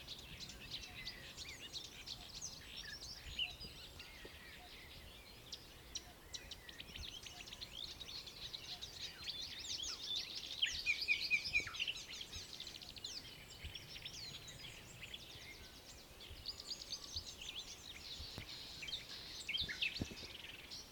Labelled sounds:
Common Nightingale (Luscinia megarhynchos)
- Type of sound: song